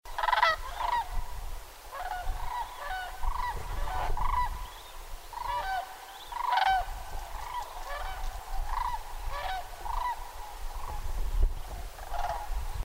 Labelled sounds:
Sandhill Crane (Antigone canadensis)
- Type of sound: call
- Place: Cecilia Crane Spot, Hardin County, Kentucky, United States
- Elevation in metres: 220
- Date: 2015-02-11